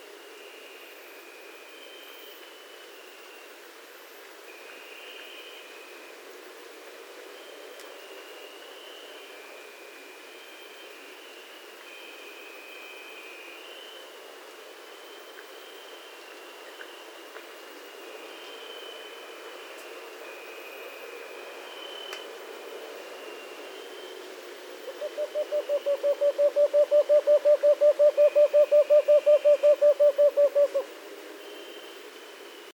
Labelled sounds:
Cinnamon Screech Owl (Megascops petersoni)
- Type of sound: song